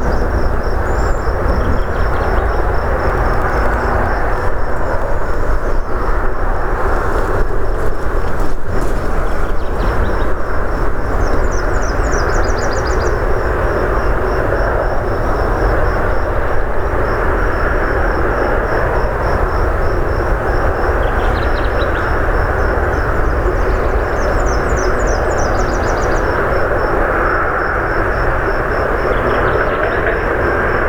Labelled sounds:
Kirtland's Warbler (Setophaga kirtlandii)